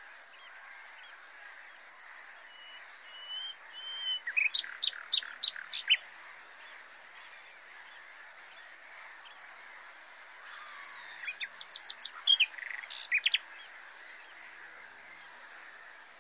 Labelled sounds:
Common Nightingale (Luscinia megarhynchos)
- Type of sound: song